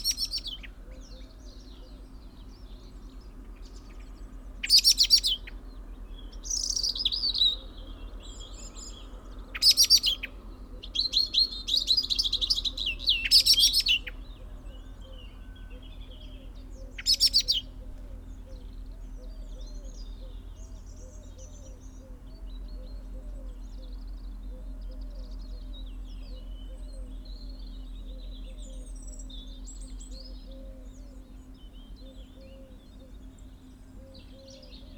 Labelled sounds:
Common Blackbird (Turdus merula)
- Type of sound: alarm call, call
- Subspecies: merula
- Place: Ryedale District, (near Helperthorpe), North Yorkshire, England, United Kingdom
- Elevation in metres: 80
- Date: 2021-01-24 07:29